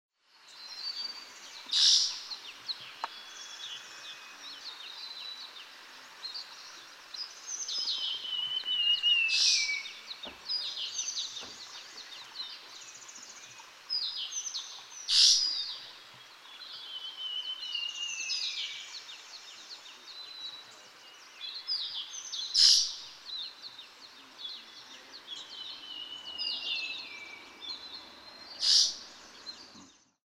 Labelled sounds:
Blue Whistling Thrush (Myophonus caeruleus)
- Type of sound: call
- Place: Shilong - Cherrapunjee rd, Meghalaya, India
- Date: 2018-03-27 08:00